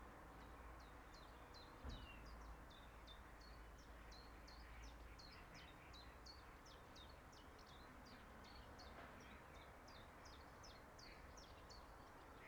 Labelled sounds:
Common Chiffchaff (Phylloscopus collybita)
- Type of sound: song
- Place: Minnertsga, Waadhoeke, Friesland, Netherlands
- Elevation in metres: 0
- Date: 2021-09-09 07:30